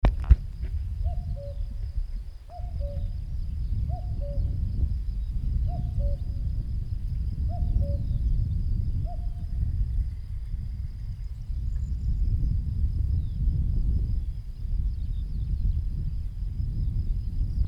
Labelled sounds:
Common Cuckoo (Cuculus canorus)
- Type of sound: song
- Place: Gmina Rydzyna, leszczyński, wielkopolskie, Poland
- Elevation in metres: 80
- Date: 2019-05-31 11:30